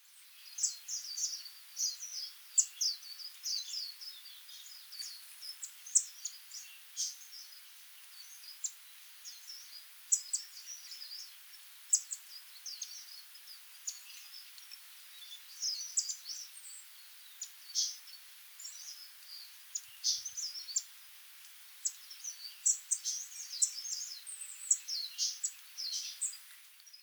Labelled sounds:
Black-throated Bushtit (Aegithalos concinnus)
- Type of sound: call
- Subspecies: talifuensis
- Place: Phou Sam Soum, Xiangkhouang, Laos
- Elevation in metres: 2400
- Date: 2021-01-18 12:15
- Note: Presumed contact calls (high-pitched short "tchip" calls) by one or two birds feeding in a tree